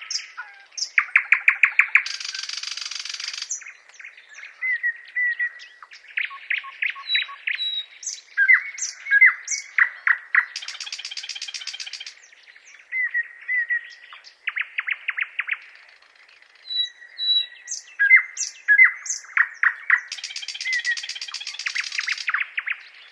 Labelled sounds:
Thrush Nightingale (Luscinia luscinia)
- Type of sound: song